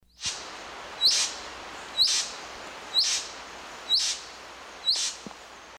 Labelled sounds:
Rufous-naped Bellbird (Aleadryas rufinucha)
- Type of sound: scold
- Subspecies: niveifrons
- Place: "Ambua Lodge" area, Southern Highlands Province, Papua New Guinea
- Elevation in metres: 2080
- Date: 1999-08-05 11:45
- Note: In response to playback of previous recording. Reference: 1999: 1:12:22-1:12:28